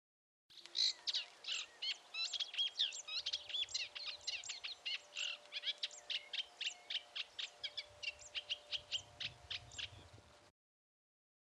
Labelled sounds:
Eurasian Reed Warbler (Acrocephalus scirpaceus)
- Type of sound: song
- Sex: male
- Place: Audenge, Gironde, Nouvelle-Aquitaine, France
- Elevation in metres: 0
- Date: 2020-05-23 11:00
- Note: Recorded with a ZOOM H4n. Singing in the reeds